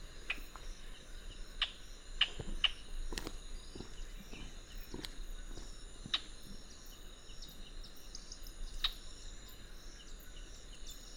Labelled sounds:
Western Nicator (Nicator chloris)
- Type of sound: call